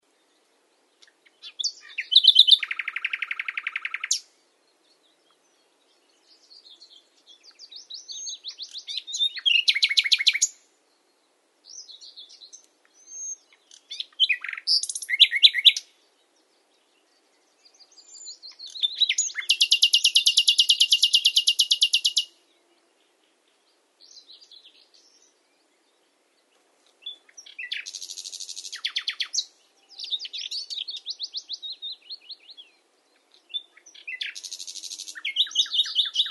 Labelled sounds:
Common Nightingale (Luscinia megarhynchos)
- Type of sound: song
- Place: Prinsenweg k34, Meijendel, Wassenaar, ZH, Netherlands
- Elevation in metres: 5
- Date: 2012-05-03 06:35
- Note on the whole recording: Direct neighbor of XC100294 [52.129, 4.310]